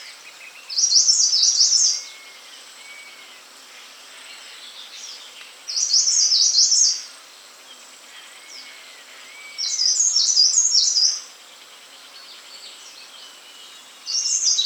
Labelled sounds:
Davison's Leaf Warbler (Phylloscopus intensior)
- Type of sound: song